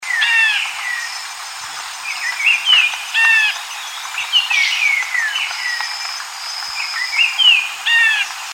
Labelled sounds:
Slate-colored Grosbeak (Saltator grossus)
- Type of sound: call, song
- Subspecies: saturatus
- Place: 10km northwest of Alto Tambo, Esmeraldas, Ecuador
- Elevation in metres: 350
- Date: 2001-12-26 07:00
- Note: Call, with song in background